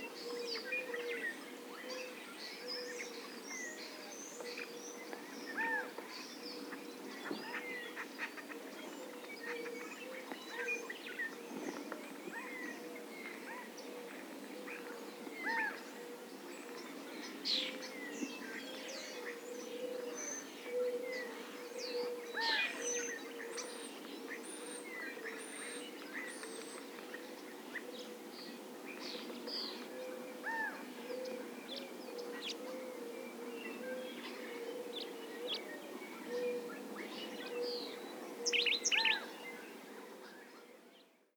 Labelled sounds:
Oak Titmouse (Baeolophus inornatus)